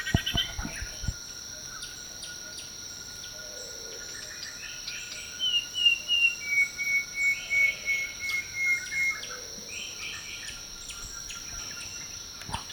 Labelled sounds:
Yellow Longbill (Macrosphenus flavicans)
- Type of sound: song